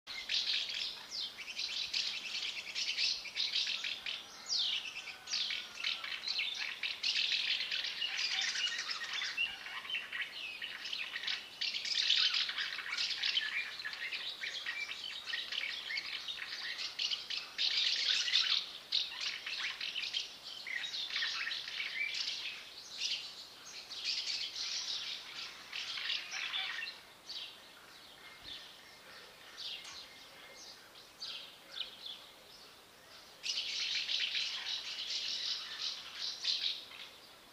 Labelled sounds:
Common House Martin (Delichon urbicum)
- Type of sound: song
- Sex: male
- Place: real de la jara, sevilla, andalucía, Spain
- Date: 2015-06-17
- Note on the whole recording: Un macho cantando sobre los restos de su nido derrumbado, es realmente triste, se ve que los dueños lo tiraron porque ensucian los pollos con sus heces. No sé si le había dado tiempo a criar este año y se lo habían tirado después, lo cual dudo, o bien lo había intentado construir varias veces y se lo tiraron repetidamente, más probable. Grabado en el mismo Real de la Jara, un pequeño pueblo de la sierra